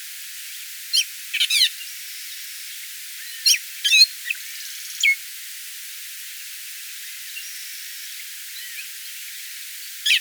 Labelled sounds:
Austral Blackbird (Curaeus curaeus)
- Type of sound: song